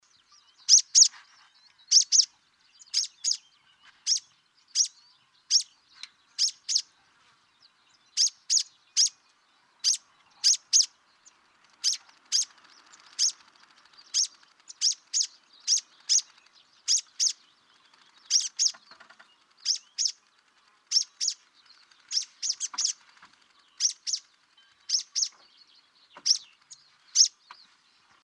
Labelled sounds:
Ashy Cisticola (Cisticola cinereolus)
- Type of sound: call
- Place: Engikaret Lark plains, Arusha, Tanzania
- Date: 2019-10-30 10:00